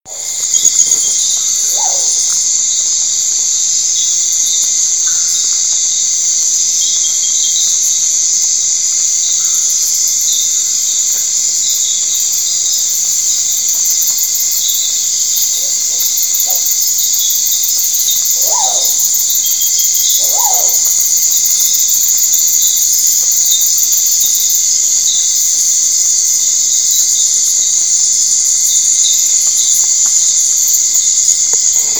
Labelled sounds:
Mottled Owl (Strix virgata)
- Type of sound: call
- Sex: male
- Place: Near Lake Arenal, Alajuela, Costa Rica
- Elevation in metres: 600
- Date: 2017-09-15 18:30